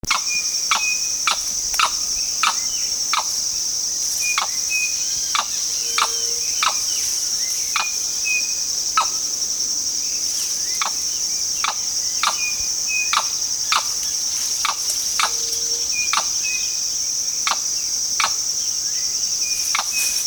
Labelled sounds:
Limpkin (Aramus guarauna)
- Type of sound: alarm call, call
- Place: Campo Mourão, Paraná, Brazil
- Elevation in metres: 650
- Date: 2015-11-05 16:30